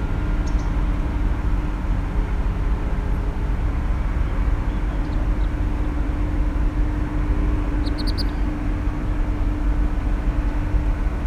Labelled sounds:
Tropical Kingbird (Tyrannus melancholicus)
- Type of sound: call